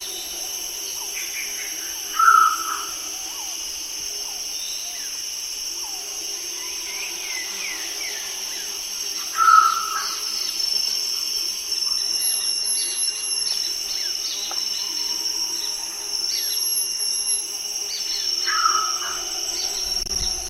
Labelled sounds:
Malayan Peacock-Pheasant (Polyplectron malacense)
- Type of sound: call
- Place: Taman Negara, Sungai Relau, Merapoh, Pahang, Malaysia
- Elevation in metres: 180
- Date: 2014-08-02 16:00